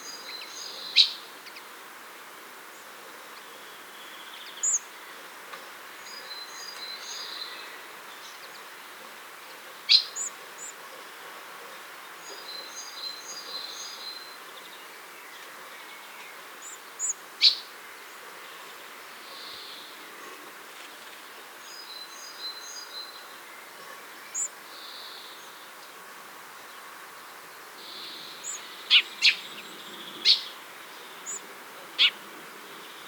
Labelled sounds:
Hawfinch (Coccothraustes coccothraustes)